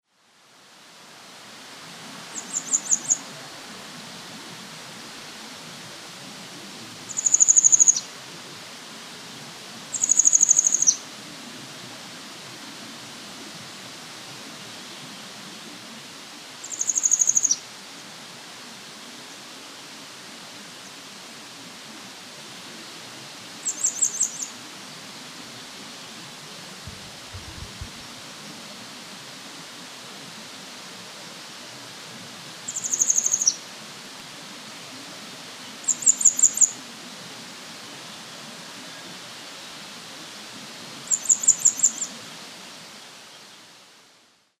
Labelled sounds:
Grey Wagtail (Motacilla cinerea)
- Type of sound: song
- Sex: male
- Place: Żabnica, Śląskie Voivodeship, Poland
- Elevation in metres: 500
- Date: 2015-06-13 05:30
- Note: habitat: mountain village